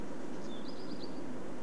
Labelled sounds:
Black Redstart (Phoenicurus ochruros)
- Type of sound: song
- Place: Beaumont-lès-Valence, Drôme, Auvergne-Rhône-Alpes, France
- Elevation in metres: 150
- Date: 2020-03-30 05:29